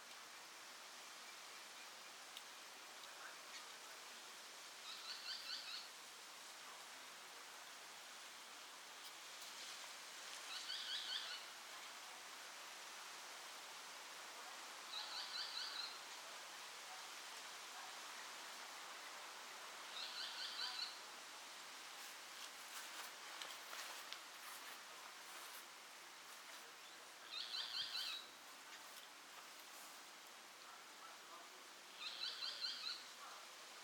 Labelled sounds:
Boat-billed Flycatcher (Megarynchus pitangua)
- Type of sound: song